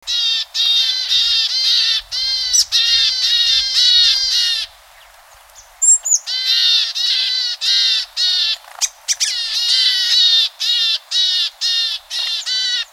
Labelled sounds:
Willow Tit (Poecile montanus)
- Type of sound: alarm call, call
- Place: Ruotila, Kouvola, Kymenlaakso, Finland
- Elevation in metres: 40
- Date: 2015-10-25 09:27